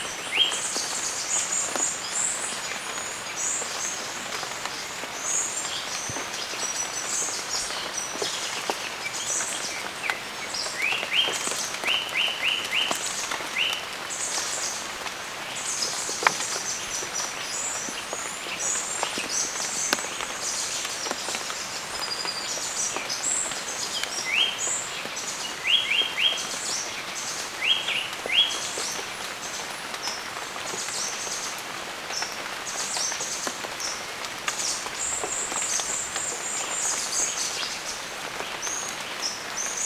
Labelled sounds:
Ochre-breasted Tanager (Chlorothraupis stolzmanni)
- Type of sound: song